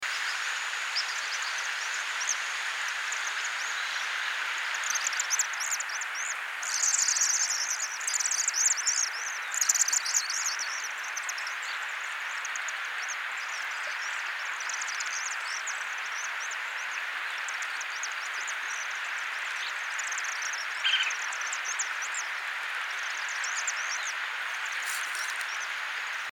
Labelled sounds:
Vaux's Swift (Chaetura vauxi)
- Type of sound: flight call
- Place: nr Boa Vista, La Concordia, Chiapas, Mexico
- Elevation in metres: 1500
- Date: 2015-03-15 15:13